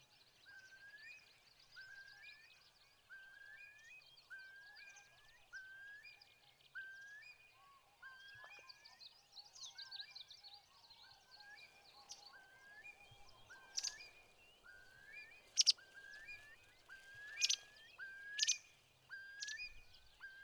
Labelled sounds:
Eurasian Curlew (Numenius arquata)